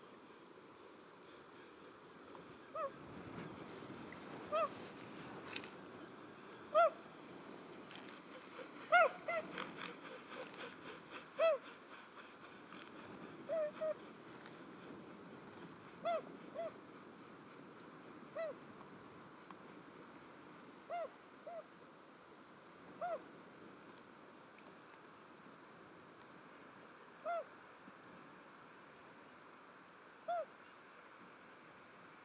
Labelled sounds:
Tundra Swan (Cygnus columbianus)
- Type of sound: call
- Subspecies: bewickii
- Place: Allaikhovsky District, Sakha Republic, Russian Federation
- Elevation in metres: 10
- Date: 2017-07-08 16:00
- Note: High pass filter (400Hz, 6dB)